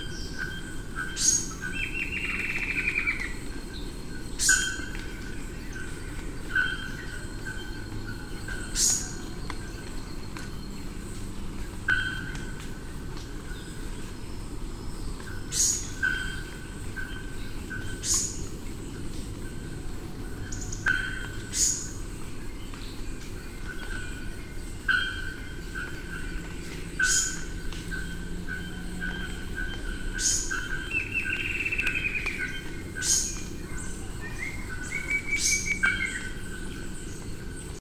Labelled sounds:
Rufous-margined Antwren (Herpsilochmus rufimarginatus)
- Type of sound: song